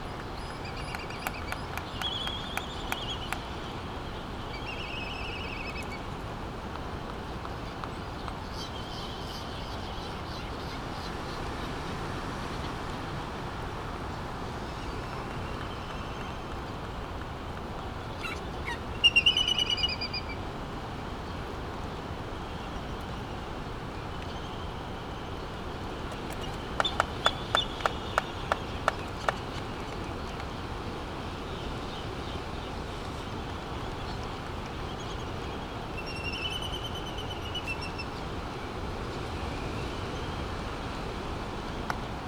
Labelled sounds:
Laysan Albatross (Phoebastria immutabilis)
- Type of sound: display